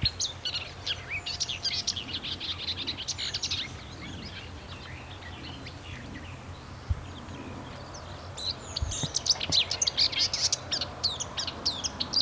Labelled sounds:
Marsh Warbler (Acrocephalus palustris)
- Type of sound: song